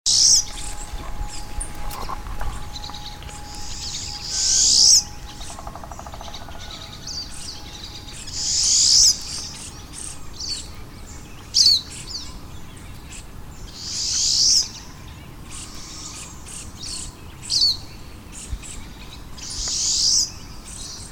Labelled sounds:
Pine Siskin (Spinus pinus)
- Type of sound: call
- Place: Rocky Point Bird Observatory, Metchosin, Vancouver Island, BC, Canada
- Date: 2012-07-24 08:00